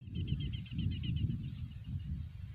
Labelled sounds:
Beesley's Lark (Chersomanes beesleyi)
- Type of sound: call
- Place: Engikaret Lark plains, Arusha, Tanzania
- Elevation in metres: 1400
- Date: 2022-08-30 11:08